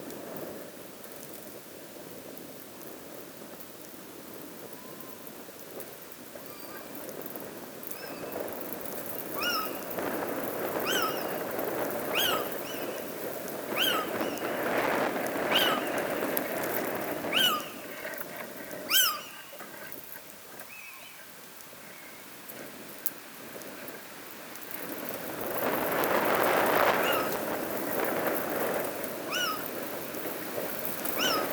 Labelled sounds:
Little Owl (Athene noctua)